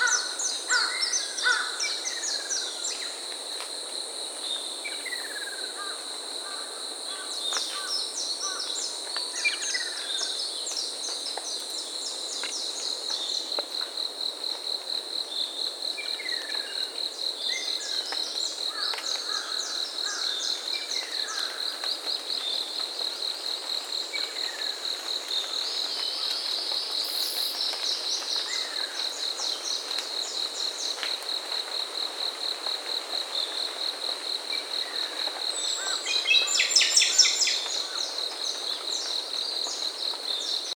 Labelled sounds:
Okinawa Robin (Larvivora namiyei)
- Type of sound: song